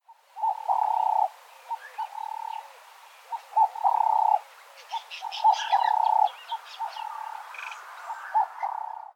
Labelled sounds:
Ring-necked Dove (Streptopelia capicola)
- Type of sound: call
- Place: City of Matlosana (near Orkney), Southern DC, North West, South Africa
- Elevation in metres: 1300
- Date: 2020-03-08 14:00
- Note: Bird calling from Golf Club grounds